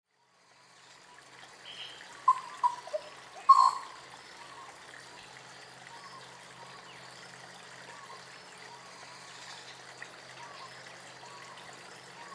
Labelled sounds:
Black Butcherbird (Melloria quoyi)
- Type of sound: song
- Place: Cairns, Queensland, Australia
- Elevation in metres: 0
- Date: 2015-08-11 09:00